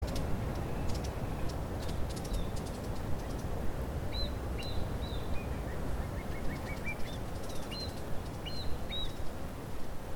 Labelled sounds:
Blue-vented Hummingbird (Saucerottia hoffmanni)
- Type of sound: call
- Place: Provincia de Guanacaste, Costa Rica
- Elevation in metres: 50
- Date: 2017-01-22 08:00